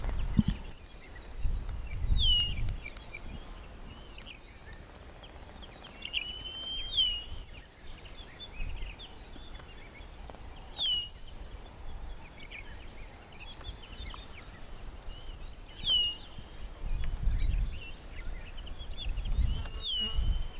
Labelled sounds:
Rufous-naped Lark (Mirafra africana)
- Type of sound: call
- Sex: male
- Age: adult
- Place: Helderfontein grassland, near Rusfontein dam, Free State, South Africa
- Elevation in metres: 1400
- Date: 2022-02-26 07:30